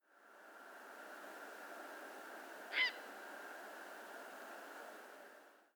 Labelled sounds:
Grey Heron (Ardea cinerea)
- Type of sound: nocturnal flight call
- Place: Tychy Hetmańska (near Tychy), Tychy, śląskie, Poland
- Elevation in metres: 260
- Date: 2020-10-25 19:53